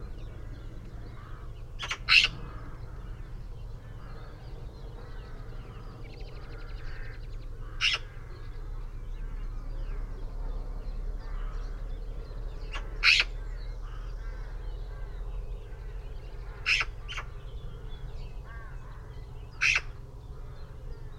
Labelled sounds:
Eurasian Magpie (Pica pica)
- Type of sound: call